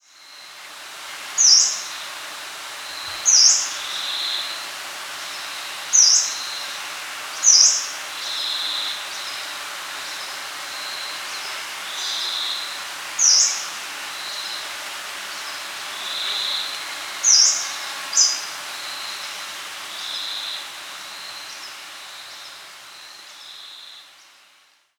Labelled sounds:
Yellow-browed Warbler (Phylloscopus inornatus)
- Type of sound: call
- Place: Wanautian Phayaphiphak, Khun Tan District, Chiang Rai, Thailand
- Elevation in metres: 1200
- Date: 2023-12-30 14:15